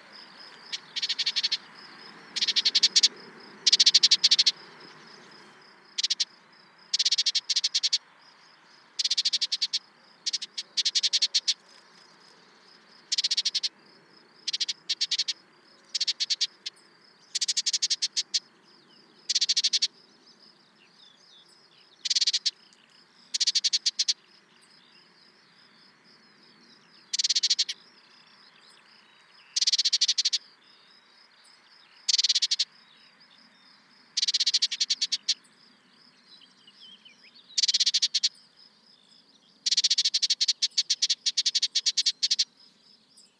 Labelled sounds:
Melodious Warbler (Hippolais polyglotta)